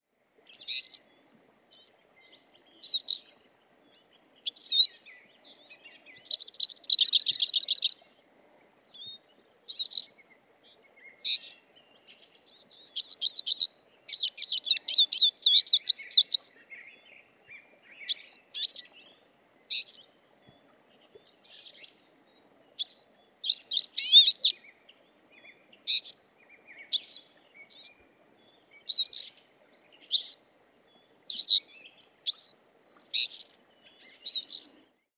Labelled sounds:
Eurasian Siskin (Spinus spinus)
- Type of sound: song
- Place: Umeå stad, Västerbottens län, Sweden
- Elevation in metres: 10
- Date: 2021-05-08 19:00